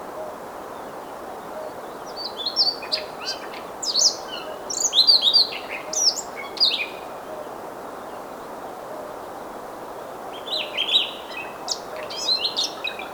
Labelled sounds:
Siberian Rubythroat (Calliope calliope)